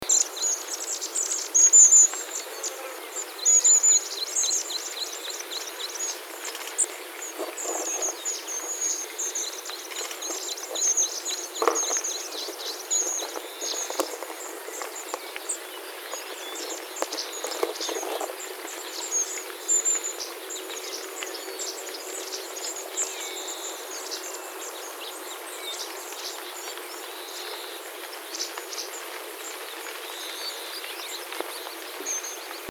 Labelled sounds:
Silver-throated Bushtit (Aegithalos glaucogularis)
- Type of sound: call, song
- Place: Xuanzhong Si (Temple), Jiaocheng, Shanxi Province, China
- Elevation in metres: 1000
- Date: 2012-06-22 08:35
- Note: Small group of birds moving rapidly through the scrubby trees as they fed. [Unfortunately someone pishing on the very first part of the cut.] Same birds as on XC113104